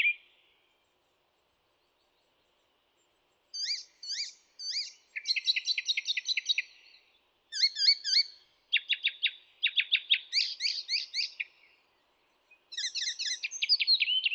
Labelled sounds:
Icterine Warbler (Hippolais icterina)
- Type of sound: song